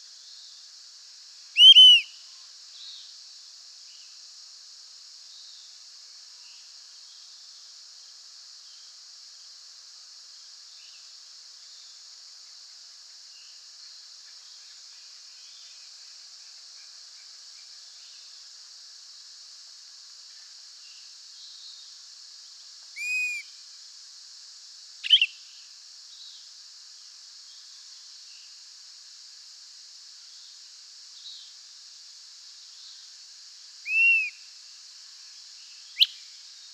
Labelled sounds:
Dusky-capped Flycatcher (Myiarchus tuberculifer)
- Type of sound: call